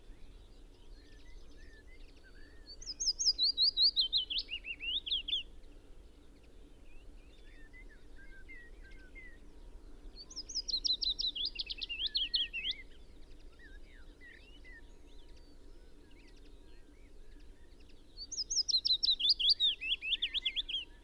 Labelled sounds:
Willow Warbler (Phylloscopus trochilus)
- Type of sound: song
- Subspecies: trochilus
- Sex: male
- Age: adult
- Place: Ryedale District, (near Weaverthorpe), North Yorkshire, England, United Kingdom
- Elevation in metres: 100
- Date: 2020-05-19 07:03